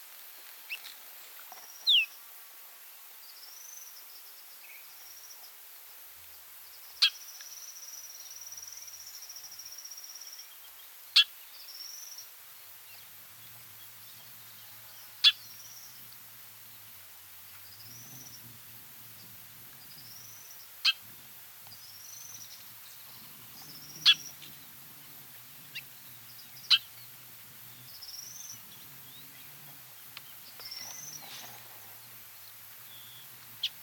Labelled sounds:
Plumbeous Seedeater (Sporophila plumbea)
- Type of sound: call, song
- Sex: male
- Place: Magdalena (near Orobayaya), Iténez, Departamento del Beni, Bolivia
- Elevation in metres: 140
- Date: 2022-01-24 09:59